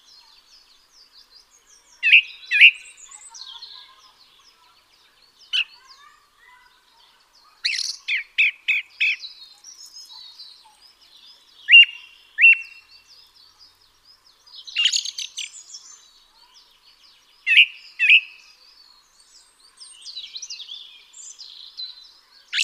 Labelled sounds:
Ring Ouzel (Turdus torquatus)
- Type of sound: song